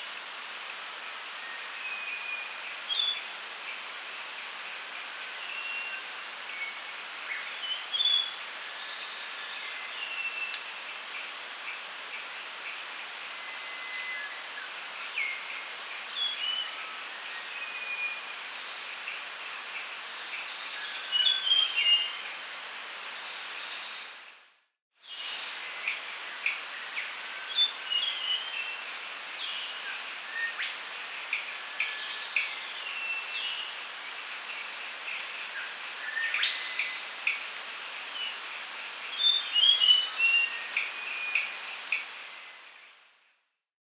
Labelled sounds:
Cockerell's Fantail (Rhipidura cockerelli)
- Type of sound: song